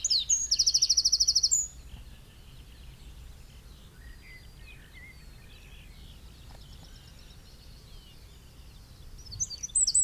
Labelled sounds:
Eurasian Wren (Troglodytes troglodytes)
- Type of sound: song